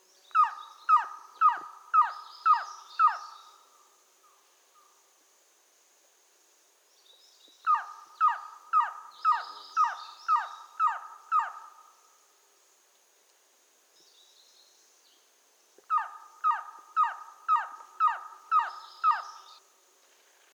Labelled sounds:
Mountain Trogon (Trogon mexicanus)
- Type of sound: song